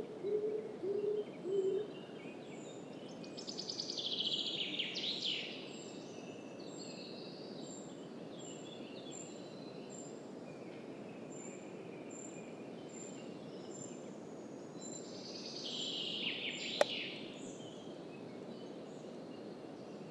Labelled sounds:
Stock Dove (Columba oenas)
- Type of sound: song